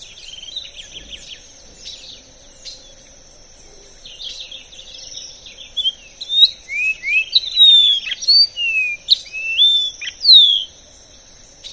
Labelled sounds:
Epaulet Oriole (Icterus cayanensis)
- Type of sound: song